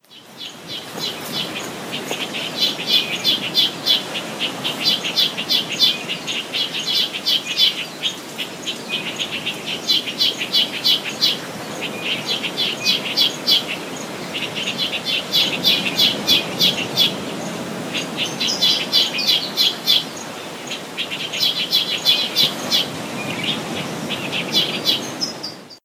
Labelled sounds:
Black-throated Wattle-eye (Platysteira peltata)
- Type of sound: call
- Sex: female, male
- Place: Chale Island, Kwale, Kenya
- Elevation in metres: 10
- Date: 2017-07-25 07:16
- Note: Pair of birds calling. Recorded with iPhone 5s, some amplification and noise reduction using Audacity